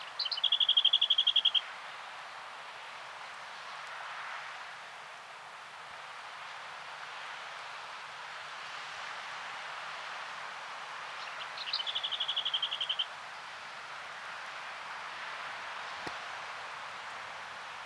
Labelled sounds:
Lesser Whitethroat (Curruca curruca)
- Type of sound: call, song
- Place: Gedser, Gedser bird observatory and ringing station (GFU), Denmark
- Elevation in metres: 4
- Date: 2013-05-22 08:59